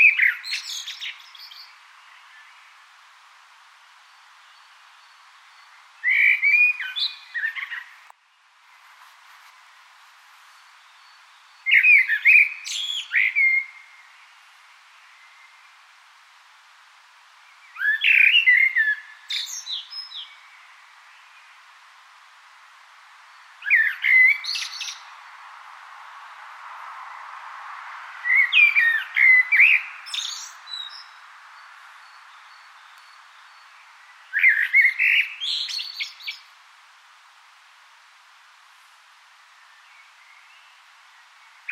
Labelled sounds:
Common Blackbird (Turdus merula)
- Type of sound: song